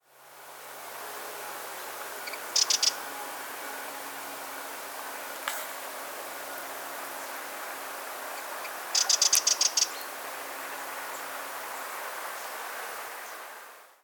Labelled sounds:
Sardinian Warbler (Curruca melanocephala)
- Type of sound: call
- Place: Træna, Nordland, Norway
- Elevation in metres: 0
- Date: 2016-10-17 12:30